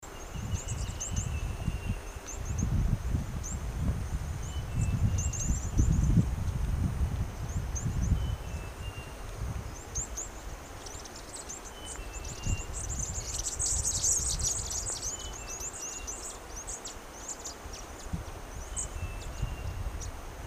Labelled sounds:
Orange-breasted Fig Parrot (Cyclopsitta gulielmitertii)
- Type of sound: perched and then in flight
- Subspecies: fuscifrons
- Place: Dablin Creek road, Tabubil, Western Province, Papua New Guinea
- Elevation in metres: 1000
- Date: 2009-07-12 09:00